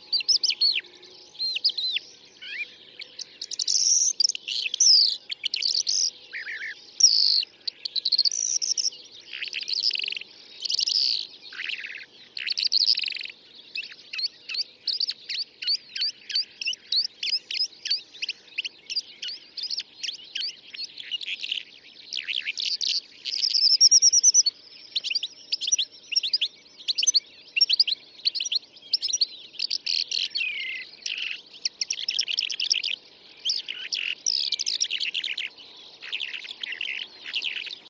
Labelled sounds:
Calandra Lark (Melanocorypha calandra)